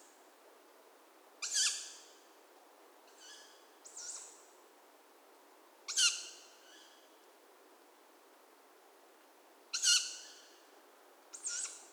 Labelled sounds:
Tawny Owl (Strix aluco)
- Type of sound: begging call